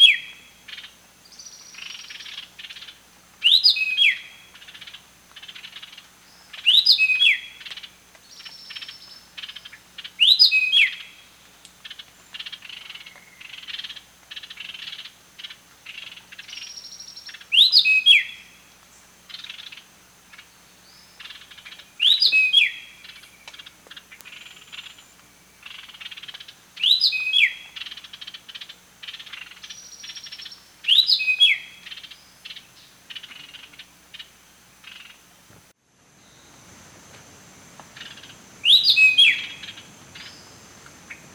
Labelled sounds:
White-breasted Wood Wren (Henicorhina leucosticta)
- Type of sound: song